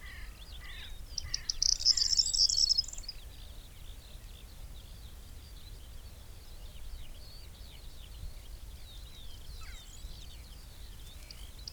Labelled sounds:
Corn Bunting (Emberiza calandra)
- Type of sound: song